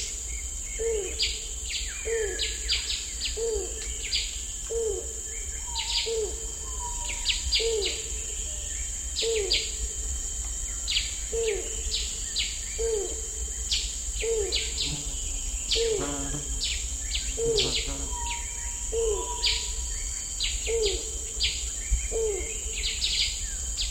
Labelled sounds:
Bornean Ground Cuckoo (Carpococcyx radiceus)
- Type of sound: song